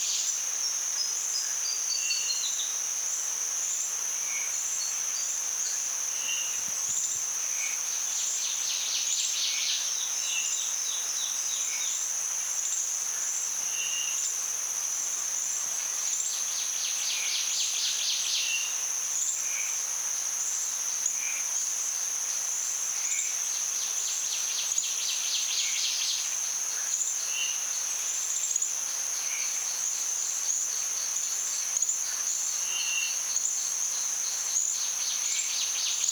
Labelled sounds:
Dark Batis (Batis crypta)
- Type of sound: song